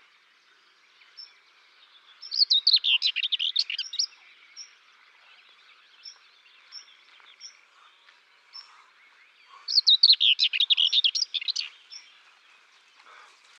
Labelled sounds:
Common Whitethroat (Curruca communis)
- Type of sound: song